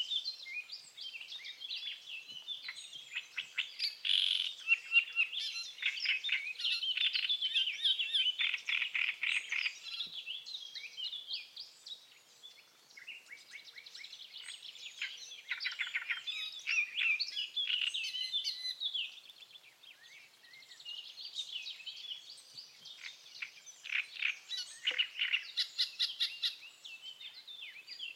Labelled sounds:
Great Reed Warbler (Acrocephalus arundinaceus)
- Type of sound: song